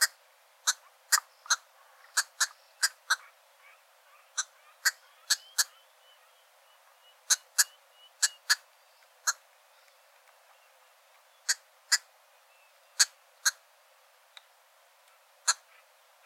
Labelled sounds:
Green Wood Hoopoe (Phoeniculus purpureus)
- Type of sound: call
- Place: Faan Meintjes Nature Reserve (near Klerksdorp), Southern DC, North West, South Africa
- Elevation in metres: 1500
- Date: 2018-11-03 10:30